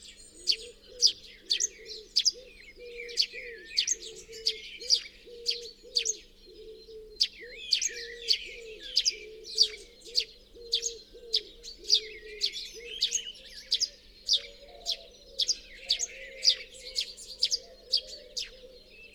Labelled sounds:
Eurasian Tree Sparrow (Passer montanus)
- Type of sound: call